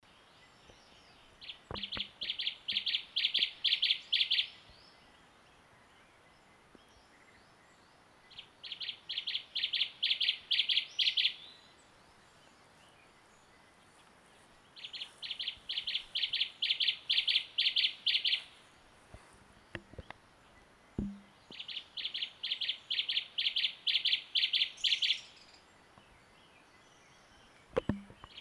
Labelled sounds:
Evergreen Forest Warbler (Bradypterus lopezi)
- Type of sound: song
- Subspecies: usambarae
- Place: Korogwe, Tanga, Tanzania
- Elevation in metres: 1900
- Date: 2015-09-28 10:00
- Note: ID changed from mariae